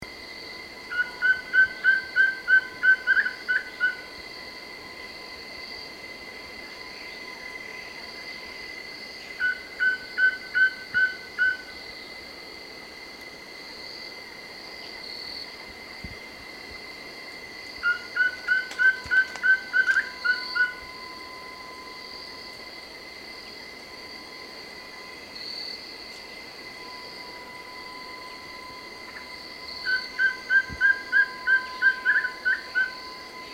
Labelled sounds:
Wing-barred Piprites (Piprites chloris)
- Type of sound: song
- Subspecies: chlorion
- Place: Parauapebas, State of Pará, Brazil
- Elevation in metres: 200
- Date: 2019-09-19 07:30